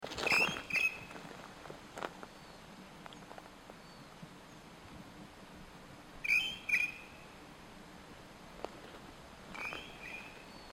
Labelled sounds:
Grey Currawong (Strepera versicolor)
- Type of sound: call
- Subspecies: melanoptera
- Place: Brookfield Conservation Park, SA, Australia
- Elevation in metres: 80
- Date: 2015-07-20 09:45
- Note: A bird calling in the Mallee possibly in flight